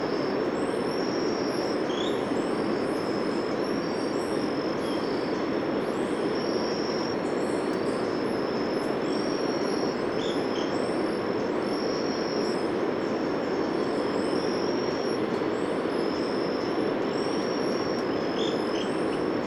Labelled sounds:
Scale-crested Pygmy Tyrant (Lophotriccus pileatus)
- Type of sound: song
- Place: Camino Shueller, Yulitunqui, Pozuzo, Pasco, Peru
- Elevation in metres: 1000
- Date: 2010-08-24 6:00